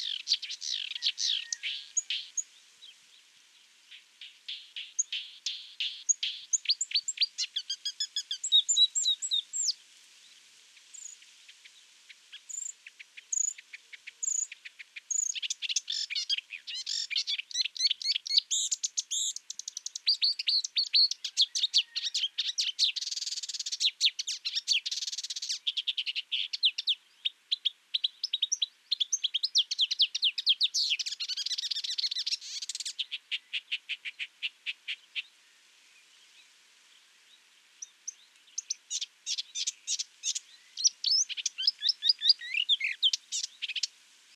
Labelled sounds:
Marsh Warbler (Acrocephalus palustris)
- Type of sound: song